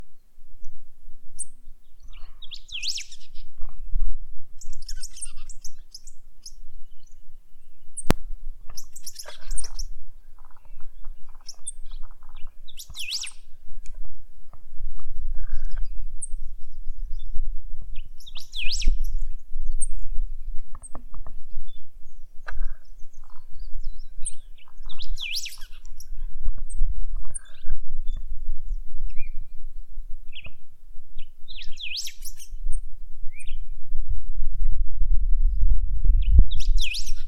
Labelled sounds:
Golden-billed Saltator (Saltator aurantiirostris)
- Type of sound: song
- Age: adult
- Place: Parque Estadual do Esphinillo Barra do Quaraí, Brazil
- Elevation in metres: 70
- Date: 2021-11-03 18:19